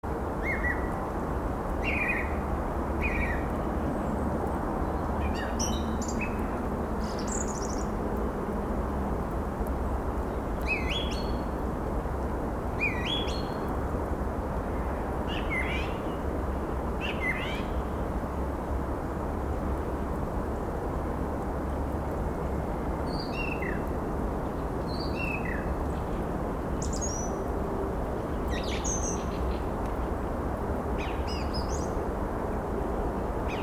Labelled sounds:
Song Thrush (Turdus philomelos)
- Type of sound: song, full song: part
- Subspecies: philomelos
- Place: Cheboksary, gorod Cheboksary, Республика Чувашская - Чувашия, Russian Federation
- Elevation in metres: 190
- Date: 2015-04-16 11:30